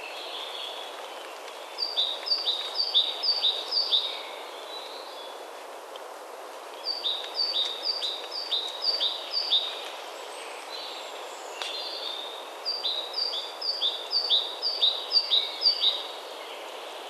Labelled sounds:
Great Tit (Parus major)
- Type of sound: song